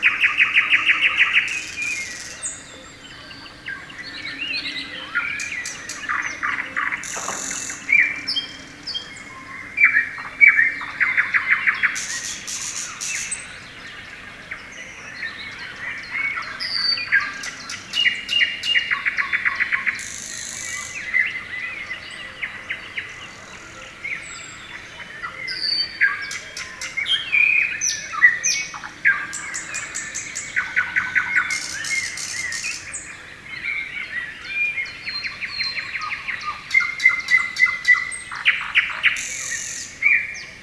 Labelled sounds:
Thrush Nightingale (Luscinia luscinia)
- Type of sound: song